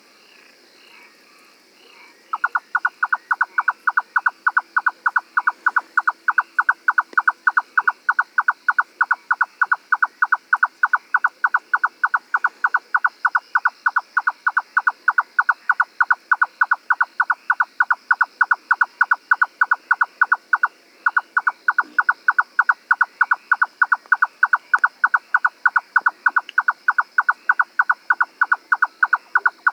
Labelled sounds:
Red-necked Nightjar (Caprimulgus ruficollis)
- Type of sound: song
- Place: Barragem do Roxo, Beja, Portugal
- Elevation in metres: 150
- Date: 2022-05-07 22:00